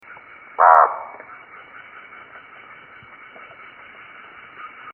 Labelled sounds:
Biak Scops Owl (Otus beccarii)
- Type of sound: call
- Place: Biak Island, Indonesia
- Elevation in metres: 30
- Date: 2009-07-21
- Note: a single call only